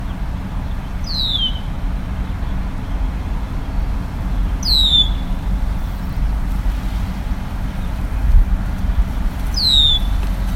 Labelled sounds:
Red-winged Blackbird (Agelaius phoeniceus)
- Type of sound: alarm call
- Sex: male
- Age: adult
- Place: Burlington, Middlesex County, Massachusetts, United States
- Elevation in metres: 50
- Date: 2020-05-23 17:20
- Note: Whistle/seer call 3 times. Observed this bird sitting on top of a telephone pole while parked in a suburban strip mall parking lot. Vocalization similar to Macaulay library ML27181